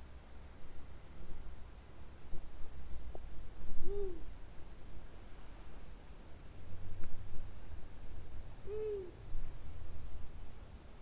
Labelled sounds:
Long-eared Owl (Asio otus)
- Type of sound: song